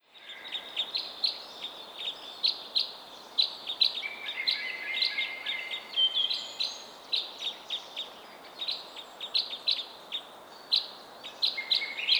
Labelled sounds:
Red Crossbill (Loxia curvirostra)
- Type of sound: flight call
- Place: Kalana, Hiiumaa vald, Hiiu maakond, Estonia
- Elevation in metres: 30
- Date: 2020-05-06 08:30
- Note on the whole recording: Types n3, n4 and n8. Intervals shortened